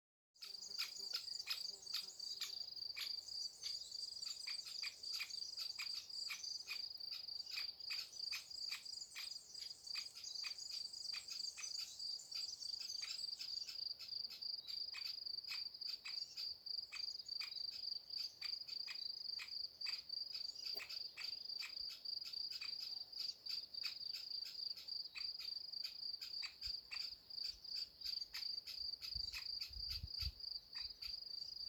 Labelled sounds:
Great Spotted Woodpecker (Dendrocopos major)
- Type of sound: begging call, call, excitement
- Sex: female, male
- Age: adult
- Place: San Giovanni in Fiore, Province of Cosenza, Calabria, Italy
- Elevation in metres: 1300
- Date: 2021-06-06 18:10